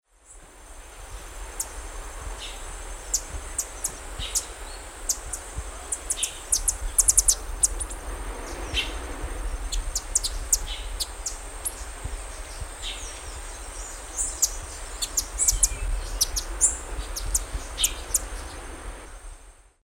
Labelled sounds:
Golden-hooded Tanager (Stilpnia larvata)
- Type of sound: call
- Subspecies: fanny
- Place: Esmeraldas: Playa de Oro, village and vicinity, Río Santiago, Ecuador
- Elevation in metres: 60
- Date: 1996-08-25
- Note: Moore et al. 2013: Bird Sounds of Ecuador DVD Family group of 4